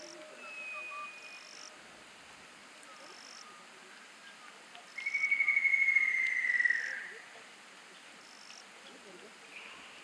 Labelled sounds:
Mountain Kingfisher (Syma megarhyncha)
- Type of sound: song